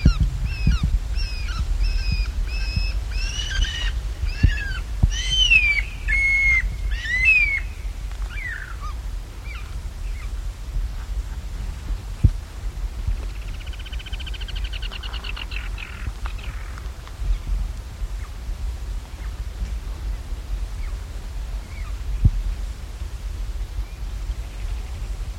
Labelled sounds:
Guira Cuckoo (Guira guira)
- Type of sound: song
- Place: Fazenda Curralinho, N of Barreiras, Bahia, Brazil
- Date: 2001-07-05 15:35